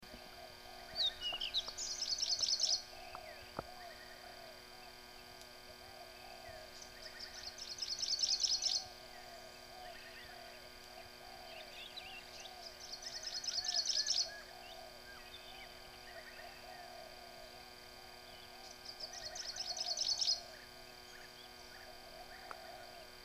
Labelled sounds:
Grey-breasted Prinia (Prinia hodgsonii)
- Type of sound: call, song
- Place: Sorng Rokavorn Community Forest, Oddar Meanchey Province, Cambodia
- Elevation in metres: 60
- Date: 2010-11-27 09:00